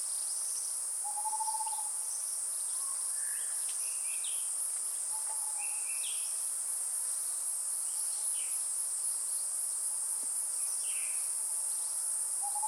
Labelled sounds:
White-browed Scimitar Babbler (Pomatorhinus schisticeps)
- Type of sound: call, subsong
- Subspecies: klossi
- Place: Bokor National Park, road up to top, Kampot Province, Cambodia
- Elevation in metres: 750
- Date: 2023-02-07 12:00